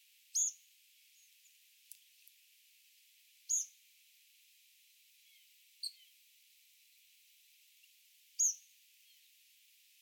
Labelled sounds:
Tree Pipit (Anthus trivialis)
- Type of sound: call
- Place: IJmuiden - Kennemermeer, Netherlands
- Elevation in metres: 0
- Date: 2022-08-16 06:30